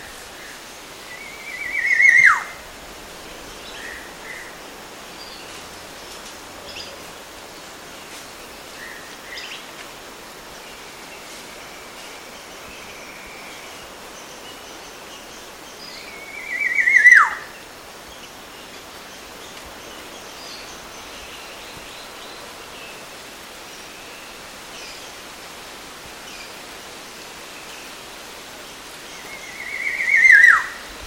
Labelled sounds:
Tanimbar Oriole (Oriolus decipiens)
- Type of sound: song
- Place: Yamdena, West Maluku Tenggara, Maluku, Indonesia
- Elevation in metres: 90
- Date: 2014-10-22 08:30